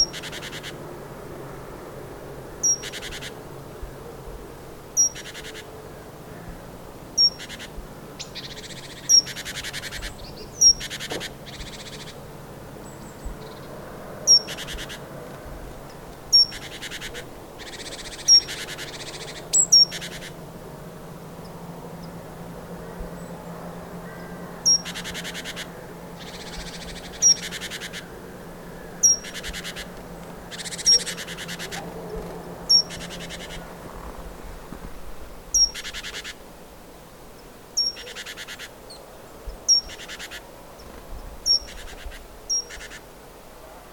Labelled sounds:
Great Tit (Parus major)
- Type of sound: call